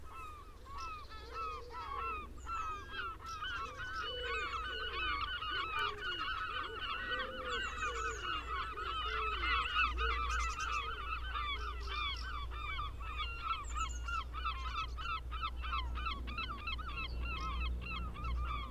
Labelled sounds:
European Herring Gull (Larus argentatus)
- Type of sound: call, flight call
- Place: Ryedale District (near Helperthorpe), North Yorkshire, England, United Kingdom
- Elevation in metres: 80
- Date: 2017-08-13 08:35
- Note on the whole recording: Herring gull call ... not filtered ... parabolic ... background noise